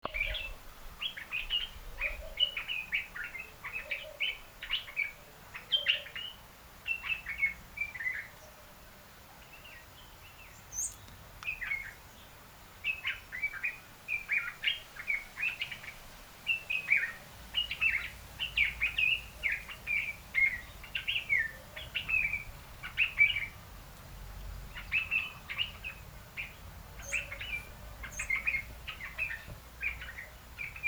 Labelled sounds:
African Red-eyed Bulbul (Pycnonotus nigricans)
- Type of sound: call
- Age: adult
- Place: Fleurdal, Bloemfontein, Free State, South Africa
- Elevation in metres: 1400
- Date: 2020-04-01 09:30